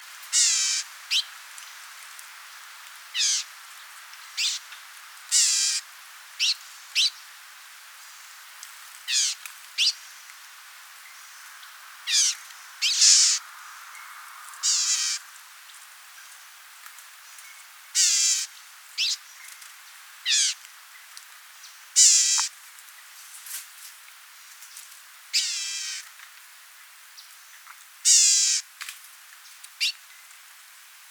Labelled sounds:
White-lored Gnatcatcher (Polioptila albiloris)
- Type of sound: song
- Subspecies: vanrossemi
- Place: West of El Coyul, Mexico
- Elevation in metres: 111
- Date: 2012-02-23 15:30
- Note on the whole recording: includes mimicry